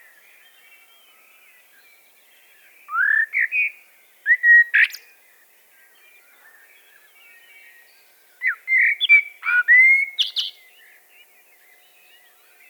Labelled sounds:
Common Blackbird (Turdus merula)